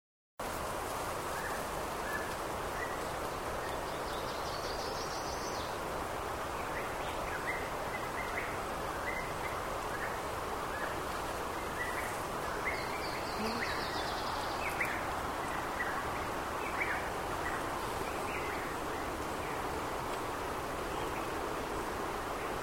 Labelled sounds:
Black-crested Warbler (Myiothlypis nigrocristata)
- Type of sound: song
- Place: La Libertad, Cañar, Ecuador
- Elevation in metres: 3000
- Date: 2002-08-09 6:40